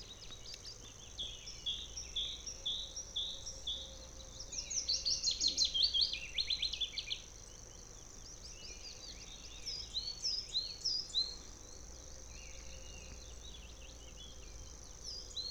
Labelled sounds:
Common Grasshopper Warbler (Locustella naevia)
- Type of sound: song